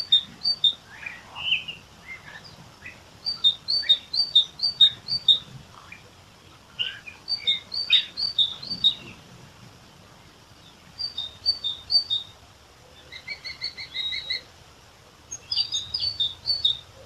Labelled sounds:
Common Starling (Sturnus vulgaris)
- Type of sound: song